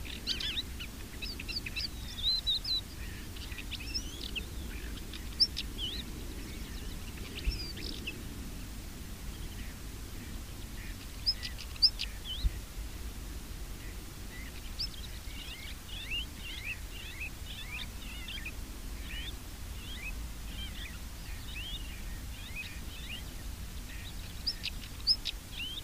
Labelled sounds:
Crested Lark (Galerida cristata)